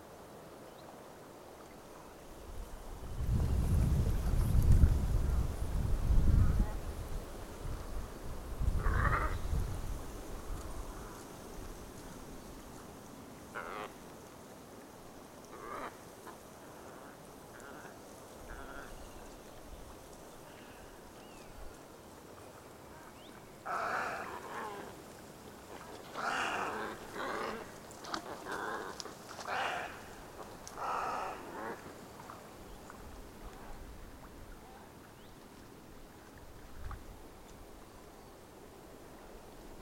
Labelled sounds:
Glossy Ibis (Plegadis falcinellus)
- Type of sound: call